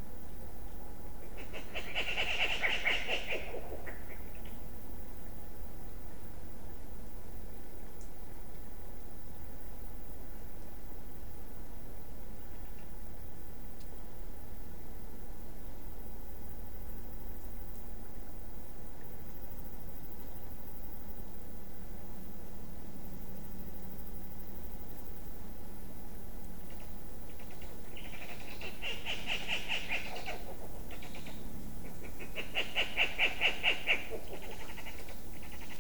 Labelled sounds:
Rufous-legged Owl (Strix rufipes)